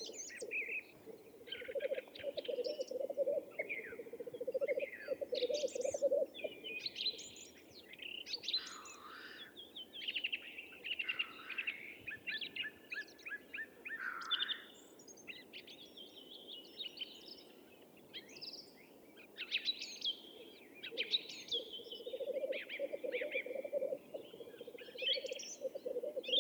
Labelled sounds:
Black Grouse (Lyrurus tetrix)
- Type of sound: lekking